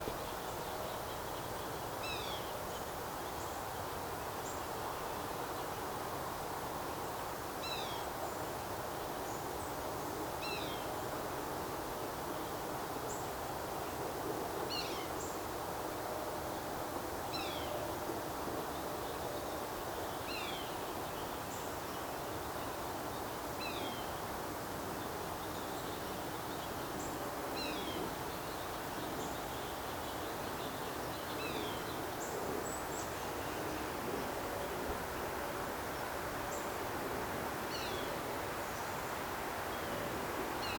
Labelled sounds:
Yellow-bellied Sapsucker (Sphyrapicus varius)
- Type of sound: call
- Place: Tredyffrin Township (near Wayne), Chester County, Pennsylvania, United States
- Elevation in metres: 50
- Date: 2017-01-18 10:01